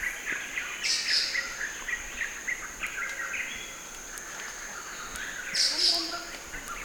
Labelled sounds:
Spotted Greenbul (Ixonotus guttatus)
- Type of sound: song
- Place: Budongo forest, Royal Mile, Bujenje (near Masindi), Masindi, Western Region, Uganda
- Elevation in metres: 1100
- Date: 2018-07-25 00:00